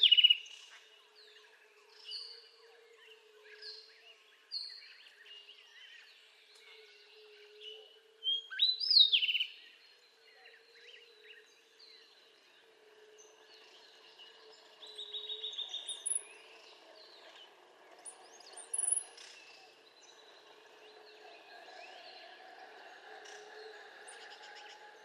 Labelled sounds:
Happy Wren (Pheugopedius felix)